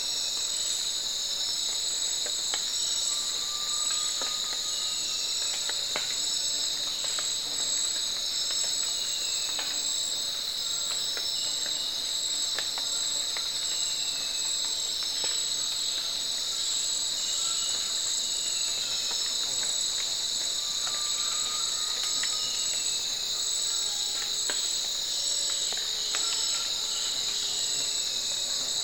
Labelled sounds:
Grey-legged Tinamou (Crypturellus duidae)
- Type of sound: song
- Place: Solano, Caqueta, Colombia
- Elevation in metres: 180
- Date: 2019-08-10 06:05
- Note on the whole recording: Part of a much longer series